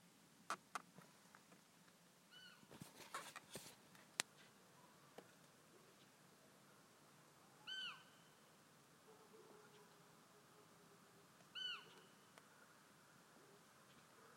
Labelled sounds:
Eurasian Scops Owl (Otus scops)
- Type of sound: alarm call
- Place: Arrondissement de Besançon (near Arc-et-Senans), Doubs, Bourgogne-Franche-Comté, France
- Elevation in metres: 260
- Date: 2021-07-24 21:30
- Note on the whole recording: Alarme face à un chat domestique